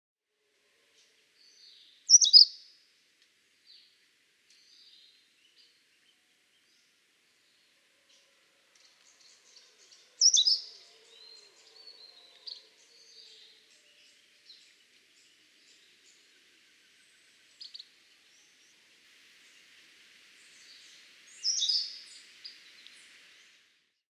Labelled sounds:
Lesser Greenlet (Pachysylvia decurtata)
- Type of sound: song
- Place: Fort Sherman - San Lorenzo road, Panama
- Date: 2015-03-06 09:00